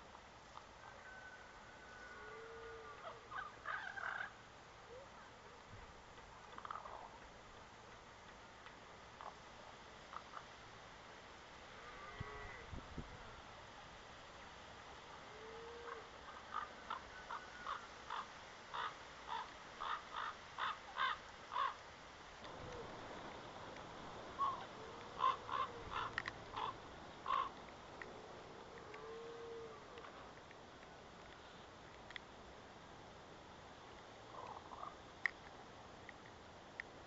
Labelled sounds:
Northern Raven (Corvus corax)
- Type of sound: song